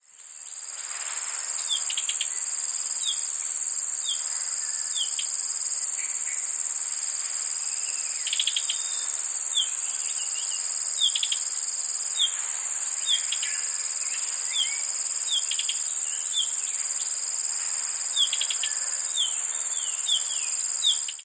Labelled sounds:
Green-backed Flycatcher (Ficedula elisae)
- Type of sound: call
- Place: Aft W'Lands Rd (near Singapore), Singapore
- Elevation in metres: 10
- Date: 2020-03-04 08:00